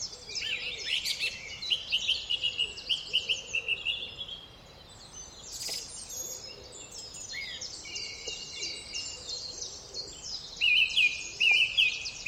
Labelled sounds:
Song Thrush (Turdus philomelos)
- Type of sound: song